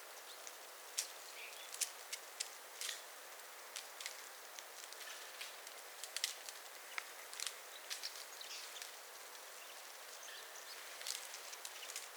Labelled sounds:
Red Crossbill (Loxia curvirostra)